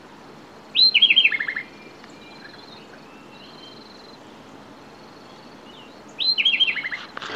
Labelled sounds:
Bar-winged Wood Wren (Henicorhina leucoptera)
- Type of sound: song
- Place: Chinapintza, Cordillera del Condor, Zamora-Chinchipe, Ecuador
- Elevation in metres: 1900
- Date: 2011-08-12 8:15
- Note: After playback of XC93369, its neighbor only 50 m away. This bird was just 100 m from a Gray-breasted Wood-Wren in perfect Bar-wing habitat